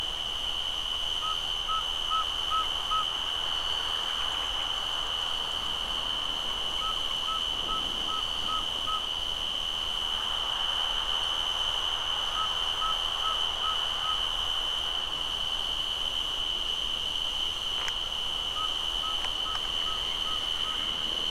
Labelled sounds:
Colima Pygmy Owl (Glaucidium palmarum)
- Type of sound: song
- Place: Microondas La Cumbre, Colima 500, Mexico
- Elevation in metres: -800
- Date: 2002-03-26 20:00